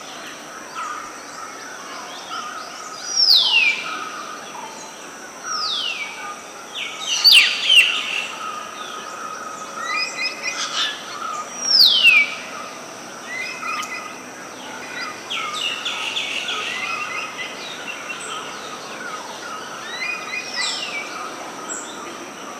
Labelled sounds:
Southern Hill Myna (Gracula indica)
- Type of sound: call, flight call
- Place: Gangawatakorale (near Kandy), Kandy, Central Province, Sri Lanka
- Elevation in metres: 550
- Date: 2007-03-16 06:45
- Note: Two flying over